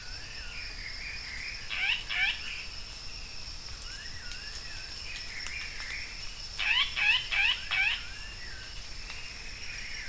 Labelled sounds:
Pale-bellied Tyrant-Manakin (Neopelma pallescens)
- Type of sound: song
- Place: Chapada de Araripe, Ceará, Brazil
- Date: 2004-01-30 07:30
- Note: ID certainty 100%. (Archiv. tape 305 side A track 22 seq. A)